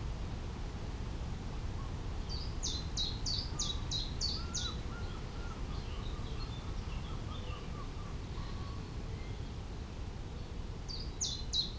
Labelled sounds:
Common Chiffchaff (Phylloscopus collybita)
- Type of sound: song